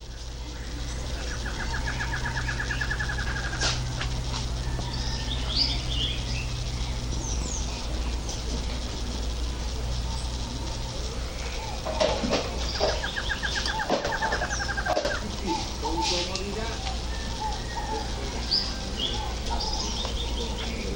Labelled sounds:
Barred Antshrike (Thamnophilus doliatus)
- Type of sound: song
- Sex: male
- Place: Chivacoa, Bruzual, Yaracuy, Venezuela
- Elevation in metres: 300
- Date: 2015-09-15 07:30